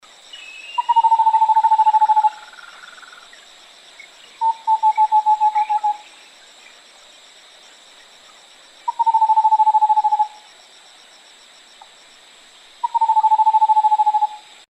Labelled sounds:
Grey-hooded Babbler (Cyanoderma bicolor)
- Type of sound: song
- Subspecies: bicolor
- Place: Rainforest Discovery Center, Sepilok, Sabah, Borneo, Malaysia
- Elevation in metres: 20
- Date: 2008-06-16